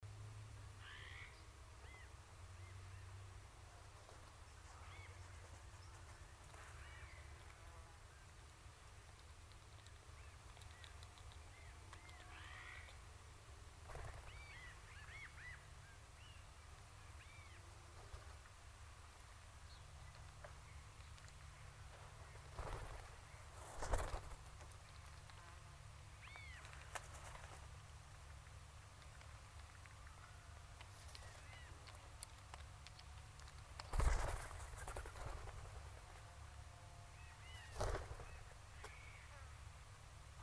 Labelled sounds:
Iberian Magpie (Cyanopica cooki)
- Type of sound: alarm call, flight call
- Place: río jándula, sierra de andújar, jaén, andalucía, Spain
- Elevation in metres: 240
- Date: 2017-11-23
- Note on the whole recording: Grupo de unos 15 ejemplares aprovechando los restos de comida que dejan las personas en las mesas de un área recreativa. El hábitat consiste en bosque mixto de pinos y encinas con matorral mediterráneo a la orilla de un río caudaloso